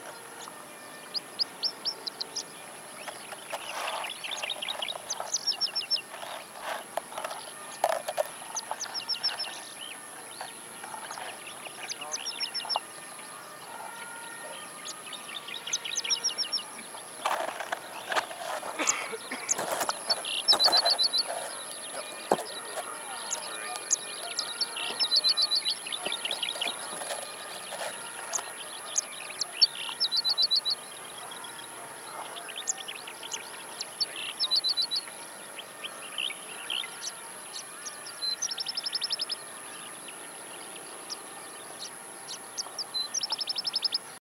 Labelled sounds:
Horsfield's Bush Lark (Mirafra javanica)